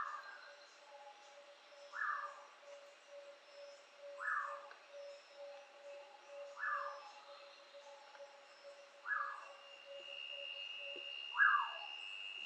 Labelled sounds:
Tawny-bellied Screech Owl (Megascops watsonii)
- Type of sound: song